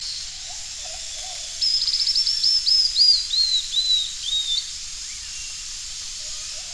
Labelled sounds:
Brown Jacamar (Brachygalba lugubris)